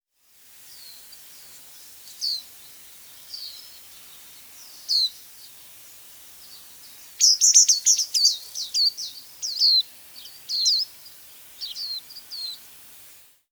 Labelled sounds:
Swinhoe's White-eye (Zosterops simplex)
- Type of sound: call, flight call
- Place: Encinitas View Point Park (near Encinitas), San Diego County, California, United States
- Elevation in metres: 50
- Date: 2023-06-20 07:16
- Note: a couple in a tree, then they flew away